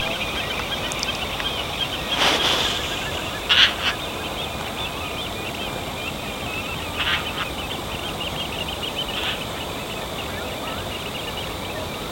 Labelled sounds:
Sociable Lapwing (Vanellus gregarius)
- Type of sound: flight call
- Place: Drooggemaakte Grote Polder, Stompwijk, ZH, Netherlands
- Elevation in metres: 0
- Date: 2001-04-22